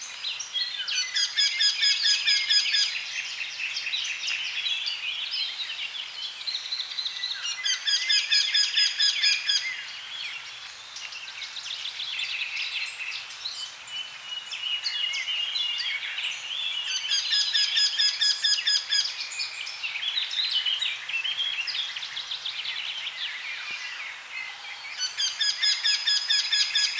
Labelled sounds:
Eurasian Wryneck (Jynx torquilla)
- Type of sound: song
- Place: Gornji Kuršanec, Općina Nedelišće, Međimurje County, Croatia
- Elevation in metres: 170
- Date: 2022-05-01 06:00